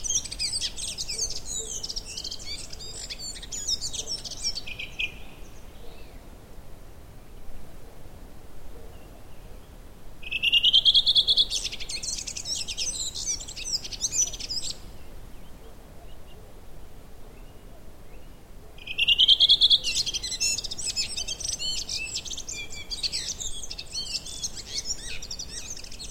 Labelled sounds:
Redwing (Turdus iliacus)
- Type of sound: song